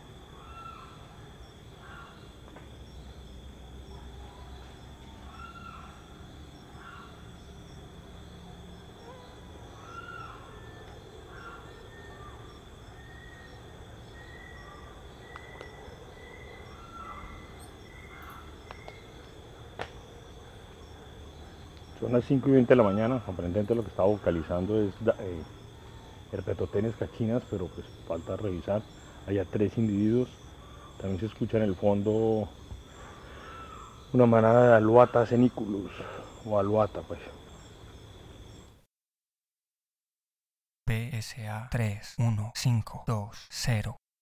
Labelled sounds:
Collared Forest Falcon (Micrastur semitorquatus)